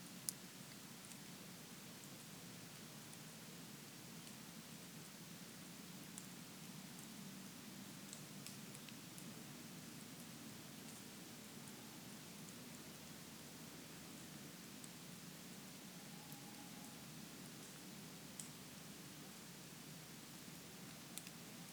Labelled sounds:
Tawny Owl (Strix aluco)
- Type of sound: song